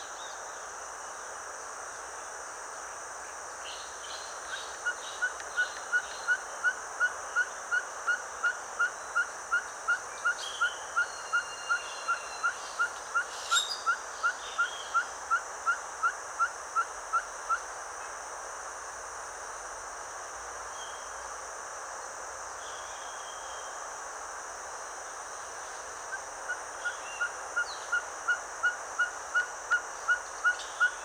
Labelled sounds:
Ferruginous Pygmy Owl (Glaucidium brasilianum)
- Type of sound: song